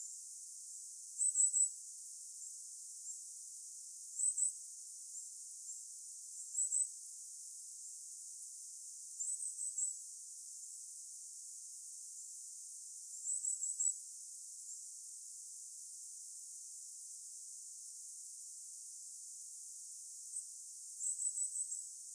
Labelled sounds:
Goldcrest (Regulus regulus)
- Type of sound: call